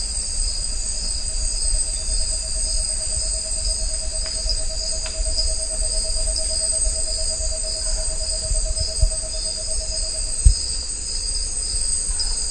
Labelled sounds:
Tawny-bellied Screech Owl (Megascops watsonii)
- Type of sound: song